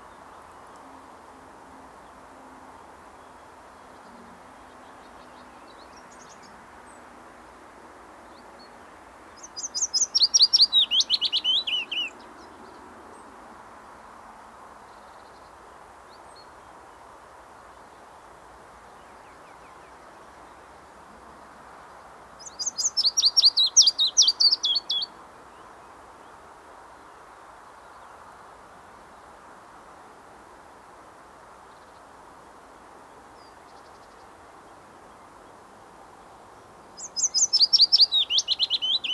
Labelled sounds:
Willow Warbler (Phylloscopus trochilus)
- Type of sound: song